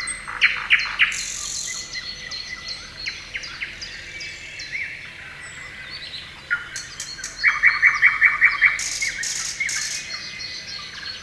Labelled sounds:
Thrush Nightingale (Luscinia luscinia)
- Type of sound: song